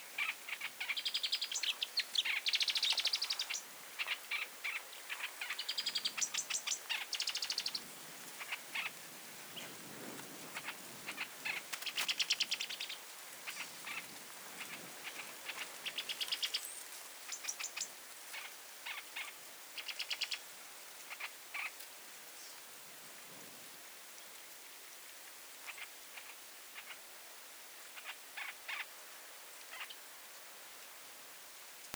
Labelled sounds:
White-throated Towhee (Melozone albicollis)
- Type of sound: song